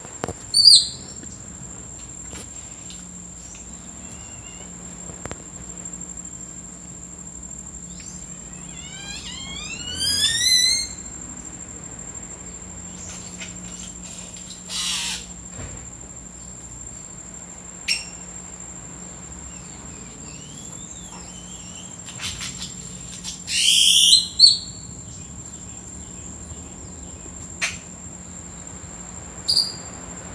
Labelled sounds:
Great-tailed Grackle (Quiscalus mexicanus)
- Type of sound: song
- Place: Bahía Drake, Provincia de Puntarenas, Costa Rica
- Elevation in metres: 20
- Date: 2015-12-26 15:22